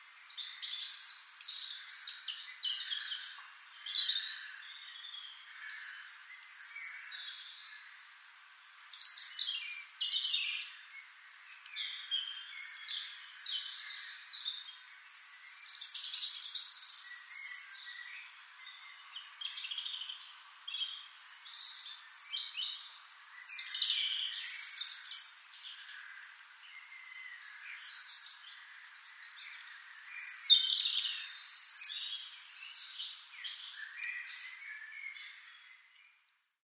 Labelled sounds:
European Robin (Erithacus rubecula)